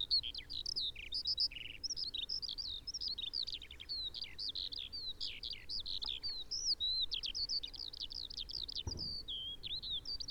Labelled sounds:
Eurasian Skylark (Alauda arvensis)
- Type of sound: song